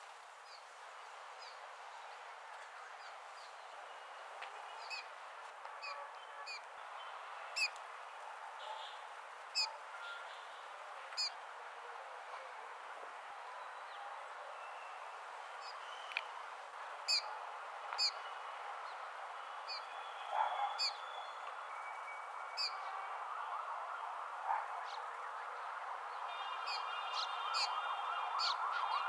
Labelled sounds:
Chestnut-collared Swallow (Petrochelidon rufocollaris)